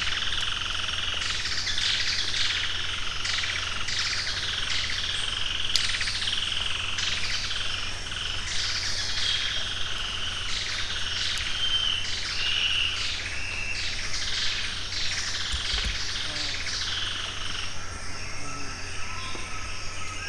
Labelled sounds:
Plain Softtail (Thripophaga fusciceps)
- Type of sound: song